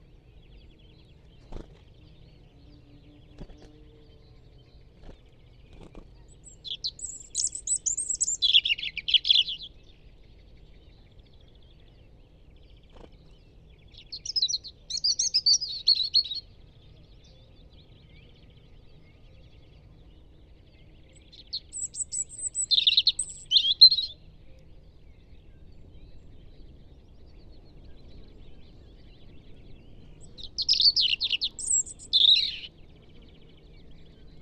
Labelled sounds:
European Robin (Erithacus rubecula)
- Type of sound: song
- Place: Häcklebergsviken, Trögden, Uppsala län, Sweden
- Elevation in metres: 0
- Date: 2023-05-11 07:10
- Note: SNR 60dB(ISO/ITU) Obs på Artportalen